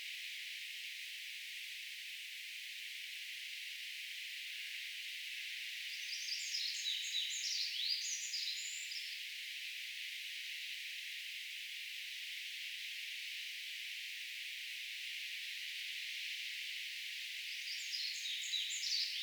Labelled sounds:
Olive-backed Pipit (Anthus hodgsoni)
- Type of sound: song